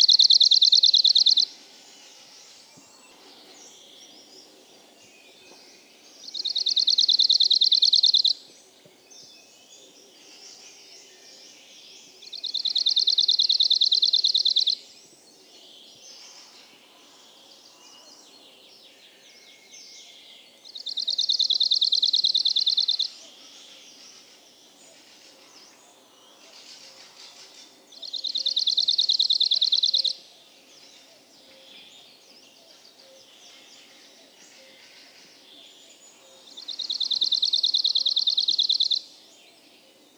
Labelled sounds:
Arctic Warbler (Phylloscopus borealis)
- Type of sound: song